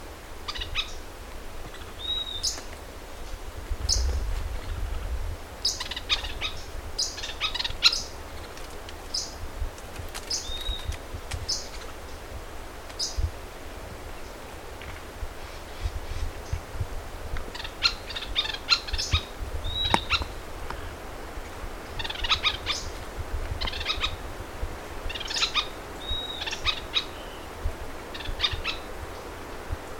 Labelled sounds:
Rufous-capped Spinetail (Synallaxis ruficapilla)
- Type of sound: song
- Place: Piedade de Caratinga, Minas Gerais, Brazil
- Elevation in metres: 900
- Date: 2017-09-01 07:00